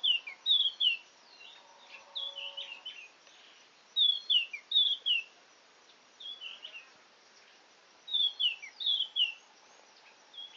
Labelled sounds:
White-browed Scrub Robin (Cercotrichas leucophrys)